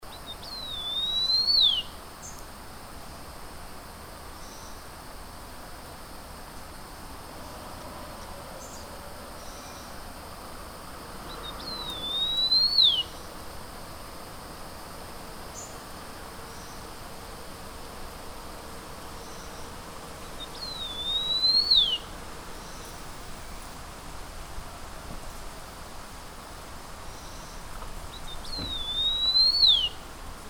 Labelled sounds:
Sunda Bush Warbler (Horornis vulcanius)
- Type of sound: song
- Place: Mount Kinabalu, Sabah, Borneo, Malaysia
- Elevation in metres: 1750
- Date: 2009-03-20 08:40
- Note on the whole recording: Along Power Station road, near Timpohon Gate. Same individual as XC36295